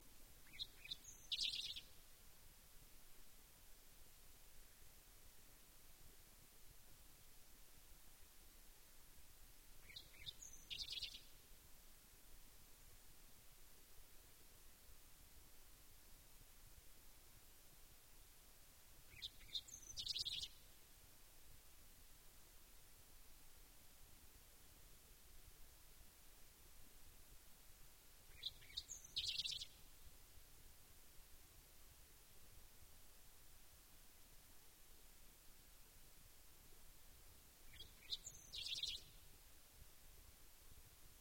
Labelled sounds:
Spotted Towhee (Pipilo maculatus)
- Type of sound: song
- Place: Mex DF entrance Desierto de los Leones, Mexico
- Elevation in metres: 2900
- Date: 2015-06-06 08:00